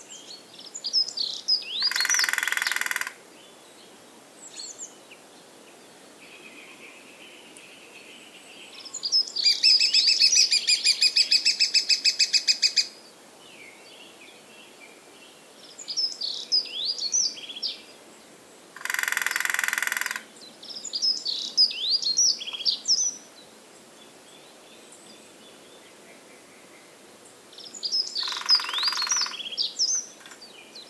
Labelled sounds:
Lesser Spotted Woodpecker (Dryobates minor)